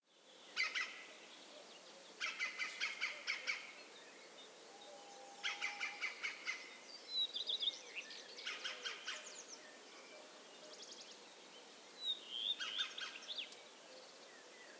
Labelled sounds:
European Green Woodpecker (Picus viridis)
- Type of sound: call
- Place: Marnaves, Tarn, Occitanie, France
- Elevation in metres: 400
- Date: 2021-04-25 07:20
- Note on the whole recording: High-pass filtered (750Hz, 6dB). m10 + internal mics